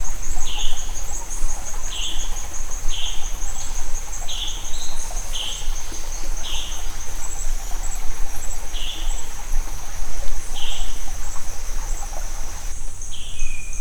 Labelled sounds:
White-breasted Wood Wren (Henicorhina leucosticta)
- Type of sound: call
- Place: Pipeline Road, Soberania National Park, Panama
- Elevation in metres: 70
- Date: 2018-10-17 08:35
- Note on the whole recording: Churring by a wood-wren, with creek noise